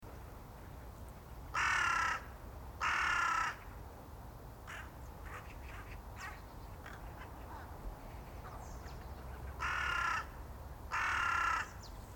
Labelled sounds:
Carrion Crow (Corvus corone)
- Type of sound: call
- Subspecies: orientalis
- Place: Olympic Park, Beijing, China
- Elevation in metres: 40
- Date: 2022-01-18 10:00